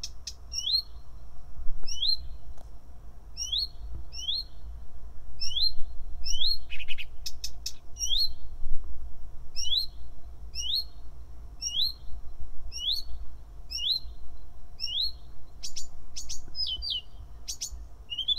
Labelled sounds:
Blyth's Reed Warbler (Acrocephalus dumetorum)